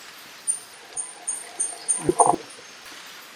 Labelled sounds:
Dotted Tanager (Ixothraupis varia)
- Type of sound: song
- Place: Sinop, Cascalheiras - Mato Grosso, Brazil
- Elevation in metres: 340
- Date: 2022-09-18 10:45